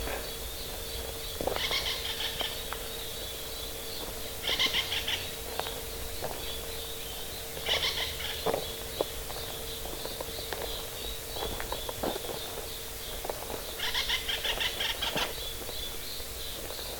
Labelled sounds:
Acorn Woodpecker (Melanerpes formicivorus)
- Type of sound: call
- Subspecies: striatipectus
- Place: Bajo Gloria, Genesis II Natural Area, Costa Rica
- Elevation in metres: 2300
- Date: 1992-03-25